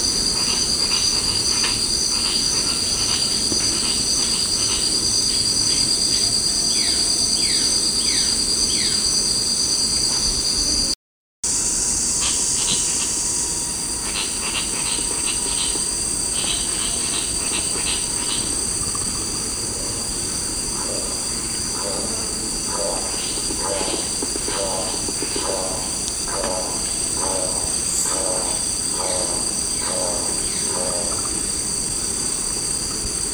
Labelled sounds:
Masked Tityra (Tityra semifasciata)
- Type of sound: song